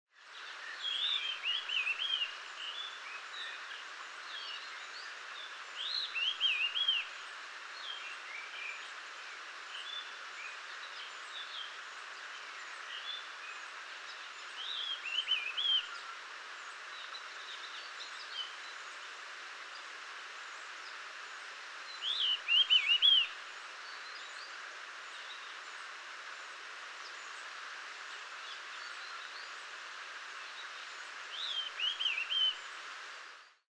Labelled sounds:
Rufous-chinned Laughingthrush (Ianthocincla rufogularis)
- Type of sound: song
- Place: Lower Mandala road, Arrunachal Pradesh, India
- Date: 2018-04-06 07:00